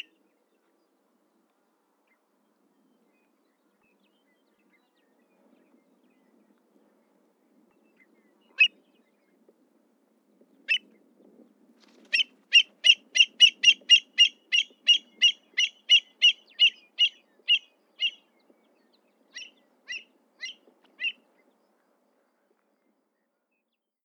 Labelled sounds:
American Avocet (Recurvirostra americana)